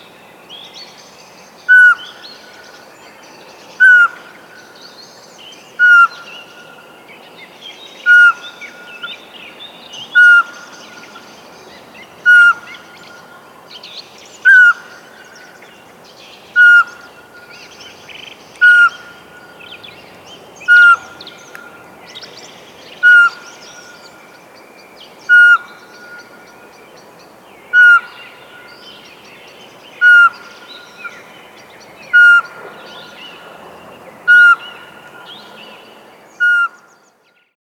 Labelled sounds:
Eurasian Pygmy Owl (Glaucidium passerinum)
- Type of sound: song